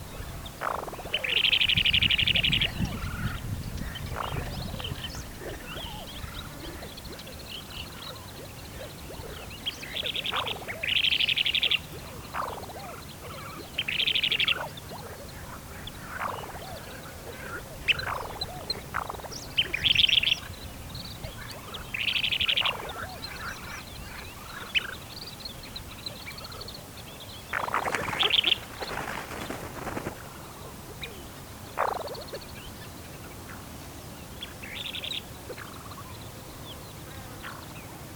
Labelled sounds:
Black-bellied Sandgrouse (Pterocles orientalis)